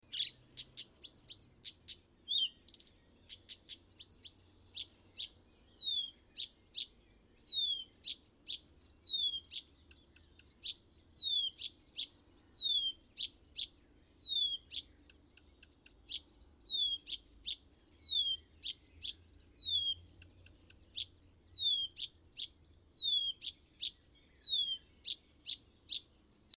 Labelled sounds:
Blyth's Reed Warbler (Acrocephalus dumetorum)
- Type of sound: song
- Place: Lier, Buskerud, Norway
- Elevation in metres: 20
- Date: 2007-06-08 01:00